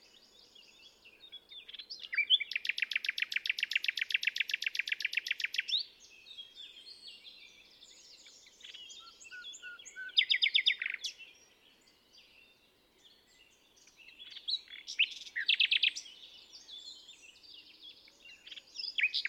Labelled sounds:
Common Nightingale (Luscinia megarhynchos)
- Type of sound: song